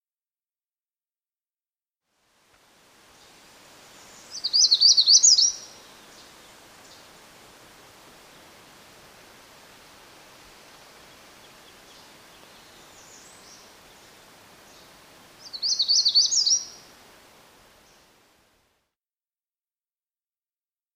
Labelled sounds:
American Redstart (Setophaga ruticilla)
- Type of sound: song
- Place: Fraser-Fort George E (near Prince George), Fraser-Fort George, British Columbia, Canada
- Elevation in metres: 750
- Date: 2016-06-12 15:37
- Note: Recorded at eye level from ~10 feet away on a hillside of mixed hardwood & spruce. It was a windy day - the low-cut filter on recorder was used to try and filter the background sound of wind in the trees